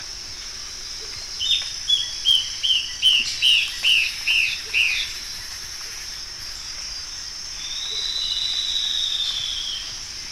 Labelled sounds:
Yellow-browed Antbird (Hypocnemis hypoxantha)
- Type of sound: song
- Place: Gareno Lodge, Napo, Ecuador
- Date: 2006-02-17 07:15
- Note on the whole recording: ID certainty 100%. (Archiv. tape 192 side B track 14 seq. B)